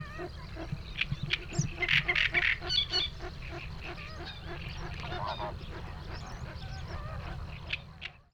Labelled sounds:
Red-crested Pochard (Netta rufina)
- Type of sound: call, flight call
- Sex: female, male
- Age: adult
- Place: Campo de San Juan (near Alcázar de San Juan), Ciudad Real, Castile-La Mancha, Spain
- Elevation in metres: 650
- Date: 2022-04-15 10:00
- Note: Ducks flying arriving at the lagoon. Habitat: La Veguilla lagoon